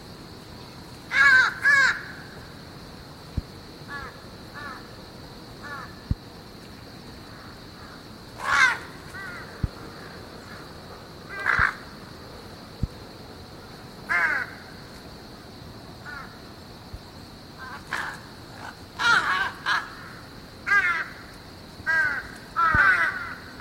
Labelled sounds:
Large-billed Crow (Corvus macrorhynchos)
- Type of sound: call
- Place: Pohang-si, Gyeongsangbuk-do, South Korea
- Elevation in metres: 50
- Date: 2014-09-11 07:30